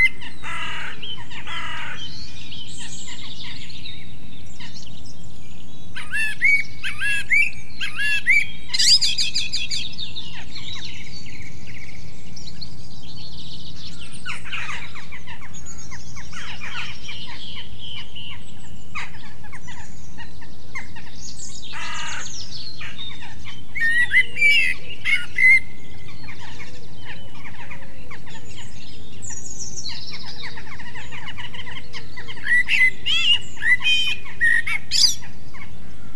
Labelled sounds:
Common Blackbird (Turdus merula)
- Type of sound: song